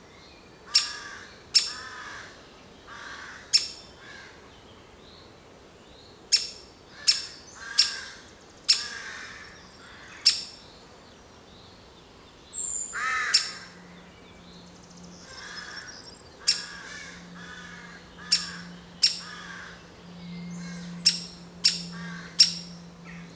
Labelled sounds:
Great Spotted Woodpecker (Dendrocopos major)